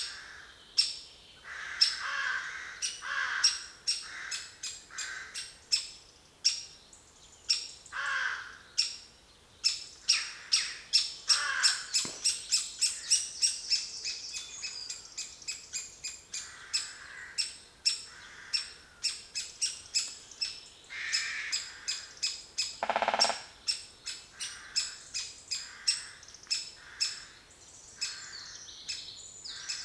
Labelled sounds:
Great Spotted Woodpecker (Dendrocopos major)